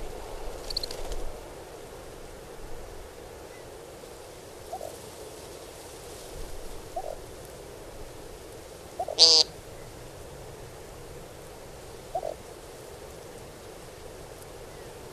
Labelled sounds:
American Woodcock (Scolopax minor)
- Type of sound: croaking at end of evening bout of displaying